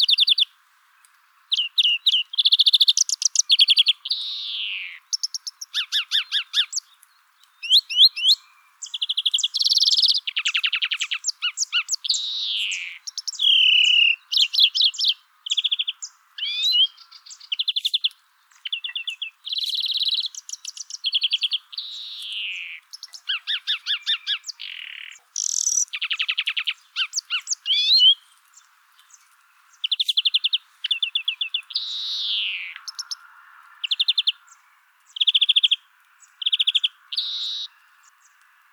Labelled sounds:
European Greenfinch (Chloris chloris)
- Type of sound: song